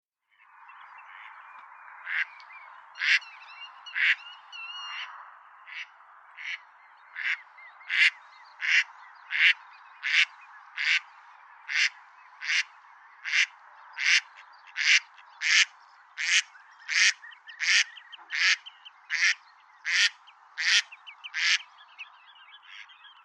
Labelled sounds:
Mallard (Anas platyrhynchos)
- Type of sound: call
- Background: Wulp)
- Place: Uitkerkse polders, West-Vlaanderen, Belgium
- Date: 2007-04-07 07:45